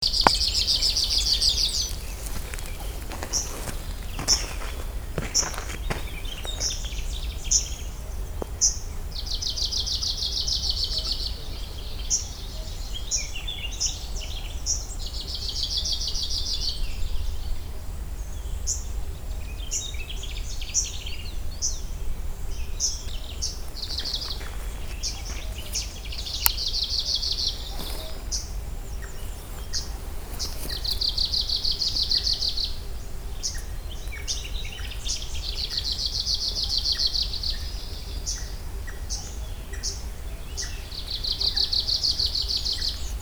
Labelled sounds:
Arctic Warbler (Phylloscopus borealis)
- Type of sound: song
- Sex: male
- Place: Khasanskiy rayon, Primorskiy kray, Russian Federation
- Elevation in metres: 130
- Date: 2015-05-21 07:00